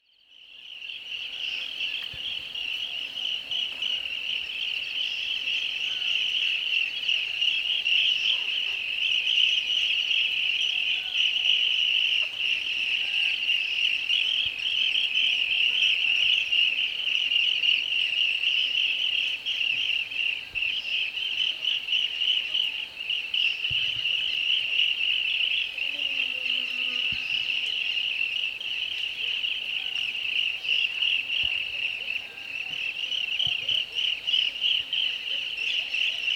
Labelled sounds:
Rainbow Bee-eater (Merops ornatus)
- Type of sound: call, flight call
- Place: Mount Bundey, Northern Territory, Australia
- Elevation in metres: 20
- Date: 2012-10-27 18:00
- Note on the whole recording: Large flock flying at dusk